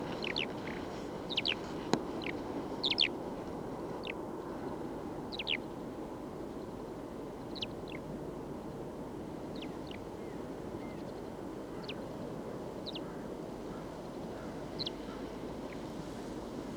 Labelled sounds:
Eurasian Skylark (Alauda arvensis)
- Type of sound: flight call
- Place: Saint-Quentin-en-Tourmont, Somme, Picardy, France
- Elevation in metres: 10
- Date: 2018-12-27 09:00